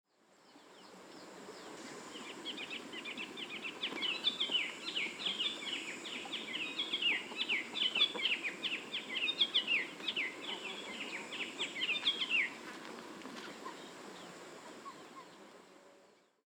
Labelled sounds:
Rufous-bellied Triller (Lalage aurea)
- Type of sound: call
- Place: Lolobata National Park, Binagara Halmahera, Indonesia
- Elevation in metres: 190
- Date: 2015-01-06 10:02